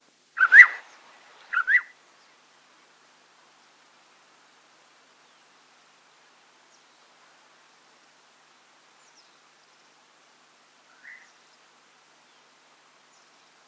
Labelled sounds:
Black-streaked Scimitar Babbler (Erythrogenys gravivox)
- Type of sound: call
- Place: Qinghai; Nanqian Forest, China
- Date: 2005-06-13